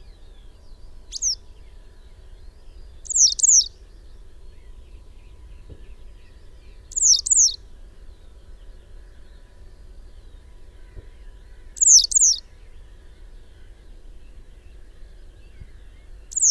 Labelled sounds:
Western Yellow Wagtail (Motacilla flava)